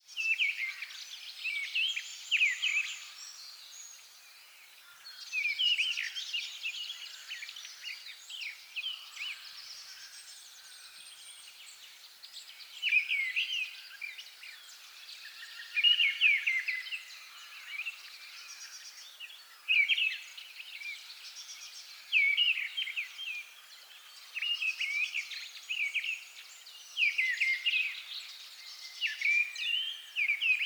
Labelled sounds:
Mistle Thrush (Turdus viscivorus)
- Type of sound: song
- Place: Groß-Gerau (near Mörfelden-Walldorf), Darmstadt, Hessen, Germany
- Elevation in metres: 100
- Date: 2021-02-20 08:00